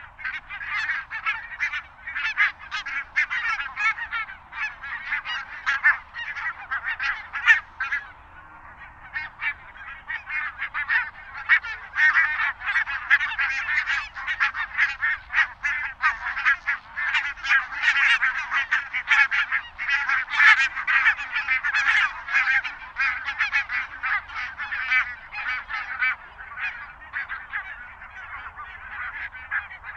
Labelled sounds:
Barnacle Goose (Branta leucopsis)
- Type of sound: call